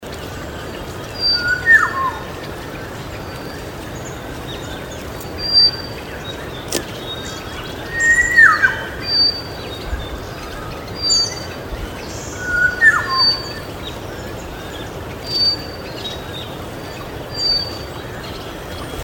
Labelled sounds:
Maroon Oriole (Oriolus traillii)
- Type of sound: call, song
- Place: Narphu, Samdrup Jongkhar, Bhutan
- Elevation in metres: 1700
- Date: 2019-02-21 07:00